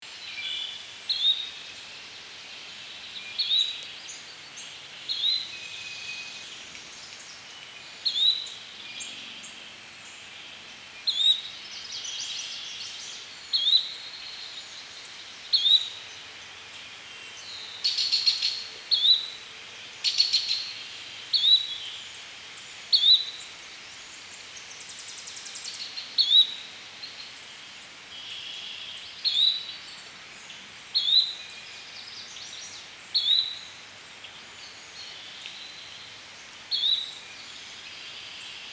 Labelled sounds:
Yellow-bellied Flycatcher (Empidonax flaviventris)
- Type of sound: call
- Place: Minnesota Valley NWR, Old Cedar Ave Bridge, Hennepin, Minnesota, United States
- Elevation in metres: 220
- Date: 2013-05-23 06:17
- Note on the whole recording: pwee call from migrant in understory buckthorn in deciduous woodland. Microphone initially a bit off focus. Gets better as track progresses. Filtered below 2kHz pretty heavily for traffic and wind noise